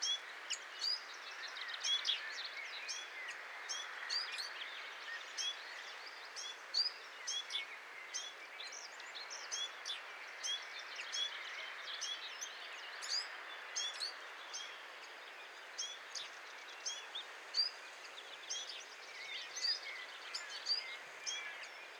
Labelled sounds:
Citril Finch (Carduelis citrinella)
- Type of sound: call
- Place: Le Reposoir, Haute-Savoie, Auvergne-Rhône-Alpes, France
- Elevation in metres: 1800
- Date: 2020-06-06 17:00